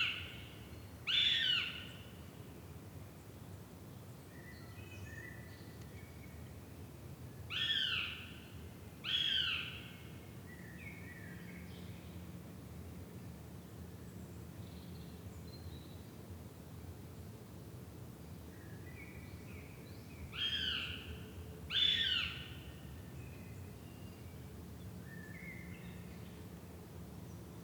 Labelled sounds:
Northern Goshawk (Accipiter gentilis)